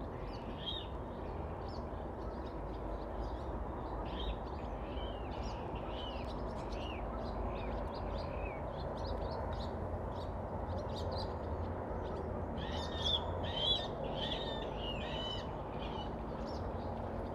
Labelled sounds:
Water Rail (Rallus aquaticus)
- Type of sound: call
- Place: Mykolaiv, Mykolaivs'kyi district, Lviv Oblast, Ukraine
- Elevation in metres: 280
- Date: 2023-07-11 21:00